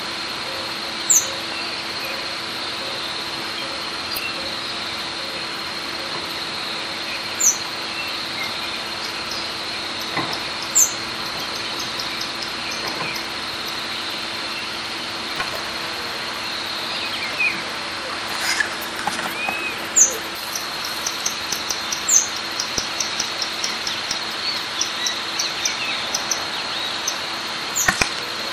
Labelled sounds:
Red-legged Honeycreeper (Cyanerpes cyaneus)
- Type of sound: song
- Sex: male
- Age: adult
- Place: Setor Samambaia, mata seca, perto da UFG-Agronomia, Goiânia-Goiás, Brazil
- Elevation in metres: 750
- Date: 2020-08-30 8:19